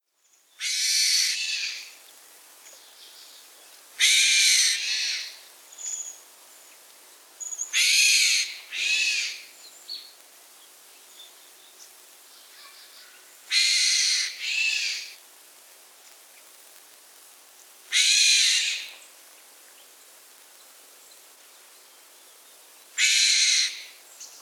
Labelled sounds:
Maroon Oriole (Oriolus traillii)
- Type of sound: call
- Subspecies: traillii
- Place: Mount Pulchowki, central region, Nepal
- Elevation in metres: 2195
- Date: 1986-12-28 13:30